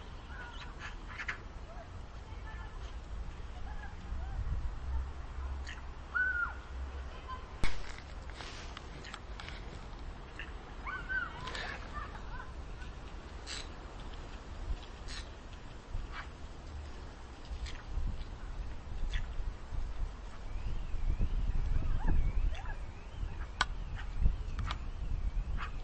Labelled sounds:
Eurasian Magpie (Pica pica)
- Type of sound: song